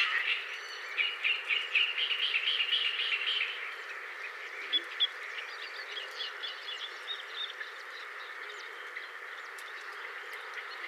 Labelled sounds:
Great Reed Warbler (Acrocephalus arundinaceus)
- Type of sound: song